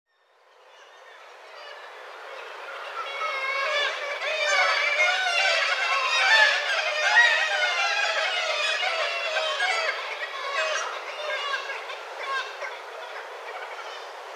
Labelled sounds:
Black-legged Kittiwake (Rissa tridactyla)
- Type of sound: alarm call, call
- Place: Skomer, close to Tom's House., United Kingdom
- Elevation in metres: 0
- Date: 1983-07-17
- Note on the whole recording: from:"Some Skomer sounds", 2004, Rombout de Wijs. In 1982 and 1983 I was a research assistant on Skomer Island for counting, observing and ringing seabirds. In my spare time I made many pictures and also recoded sounds of several birds. The main purpose was to document the state of island life at that time, also enabling me to relive my stay (to some extent) in later years. Sound recordings were made with rather primitive means, two simple microphones mounted in the "focal point" of a plastic umbrella (used as a reflector), a Sony TCS-310 stereo cassette recorder and simple headphones. Only recently I decided to make them better available and therefore digitized them. From 3.5 hours of sounds I extracted this selection for audio cd